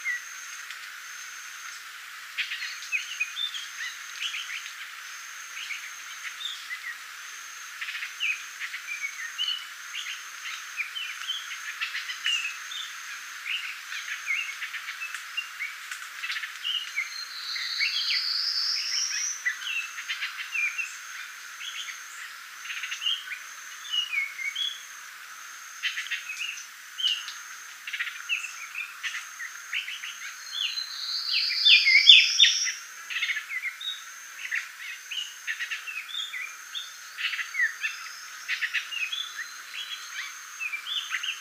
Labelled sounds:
Baltimore Oriole (Icterus galbula)